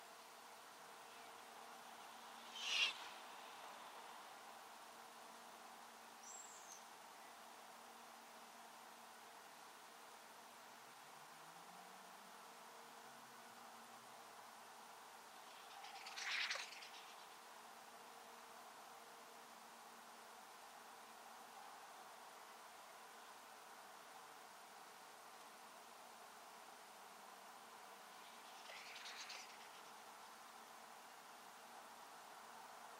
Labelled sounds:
Common Swift (Apus apus)
- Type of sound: wing noise
- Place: Panazol, Haute-Vienne, Nouvelle-Aquitaine, France
- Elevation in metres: 300
- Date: 2020-06-20 22:16